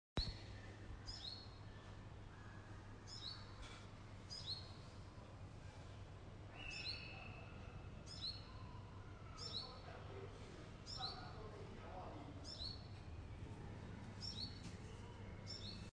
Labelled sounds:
Olive-backed Sunbird (Cinnyris jugularis)
- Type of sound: call
- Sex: male
- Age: adult
- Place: Kangkar (near Singapore), Singapore
- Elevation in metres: 10
- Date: 2022-08-19 13:30